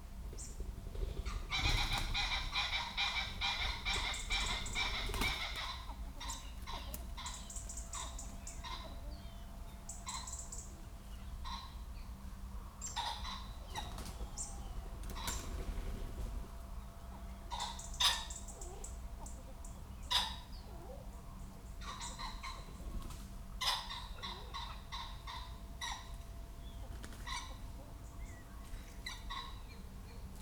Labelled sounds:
Common Pheasant (Phasianus colchicus)